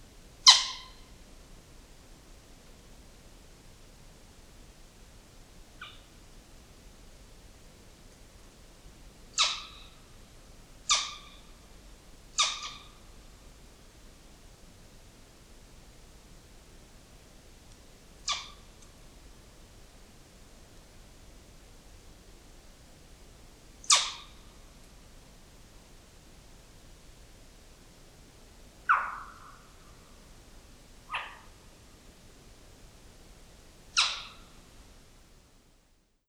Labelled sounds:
Boreal Owl (Aegolius funereus)
- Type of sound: call